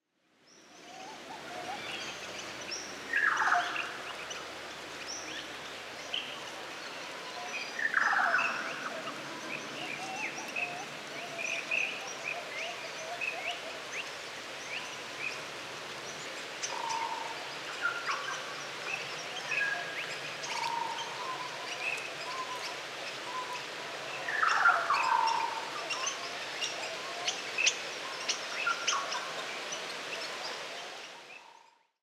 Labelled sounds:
Green Oriole (Oriolus flavocinctus)
- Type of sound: call
- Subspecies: flavotinctus
- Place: Twelve Mile Lagoon, Lakefield National Park, Queensland, Australia
- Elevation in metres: 50
- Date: 2018-09-04 09:00